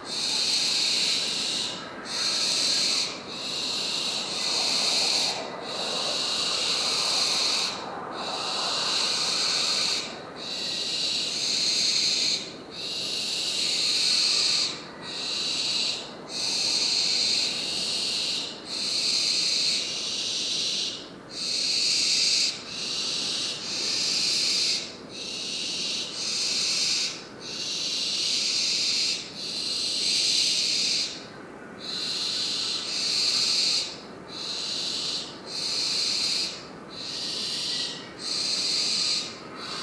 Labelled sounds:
Western Barn Owl (Tyto alba)